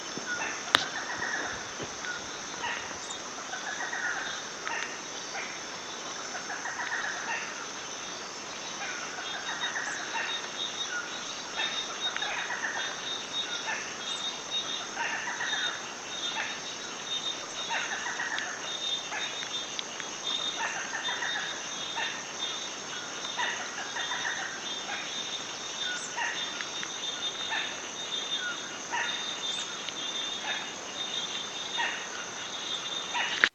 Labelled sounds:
Plumbeous Forest Falcon (Micrastur plumbeus)
- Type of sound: call
- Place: La Union Road, 6.5 km NW of Alto Tambo, Esmeraldas, Ecuador
- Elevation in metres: 680
- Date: 2012-09-05 17:10
- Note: After playback of its own call XC109686. Calls from male and female